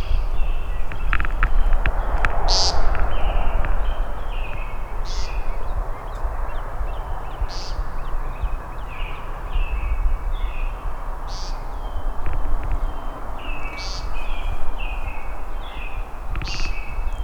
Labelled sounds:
American Woodcock (Scolopax minor)